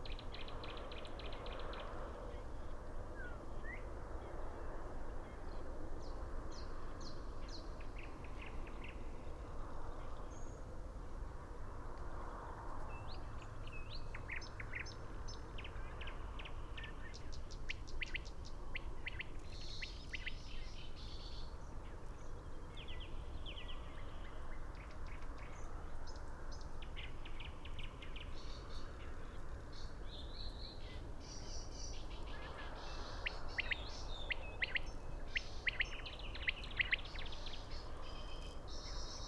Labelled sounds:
Common Quail (Coturnix coturnix)
- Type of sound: song